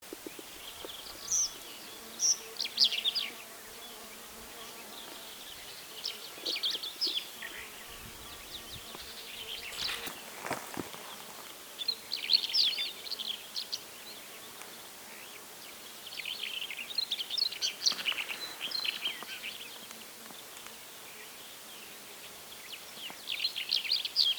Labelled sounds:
Pied Wheatear (Oenanthe pleschanka)
- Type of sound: call
- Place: Zhanakorgan District, Kyzylorda Province, Kazakhstan
- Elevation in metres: 360
- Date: 2014-05-03 07:00